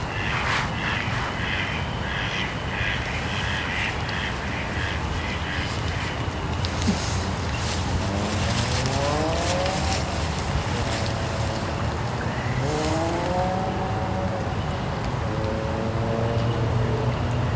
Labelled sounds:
Mallard (Anas platyrhynchos)
- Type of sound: call
- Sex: male
- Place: Lenape Park (near Cranford), Union County, New Jersey, United States
- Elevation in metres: 20
- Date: 2019-12-14 07:00